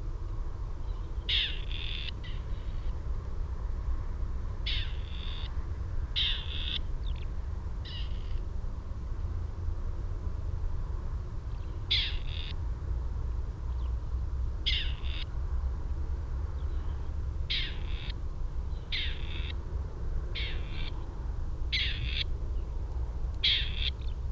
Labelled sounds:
Grey Partridge (Perdix perdix)
- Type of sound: call